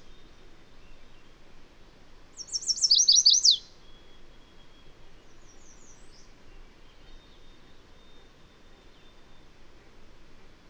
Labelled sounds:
Chestnut-sided Warbler (Setophaga pensylvanica)
- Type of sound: song